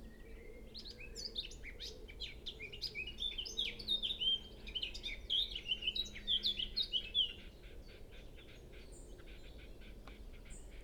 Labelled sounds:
Eurasian Blackcap (Sylvia atricapilla)
- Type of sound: song